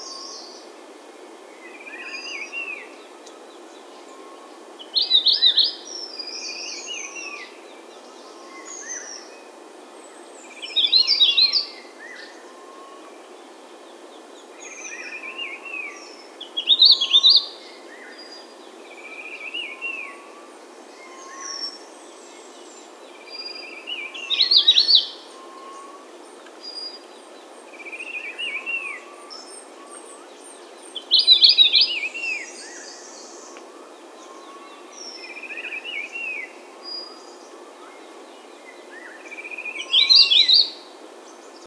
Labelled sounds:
Whistler's Warbler (Phylloscopus whistleri)
- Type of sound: song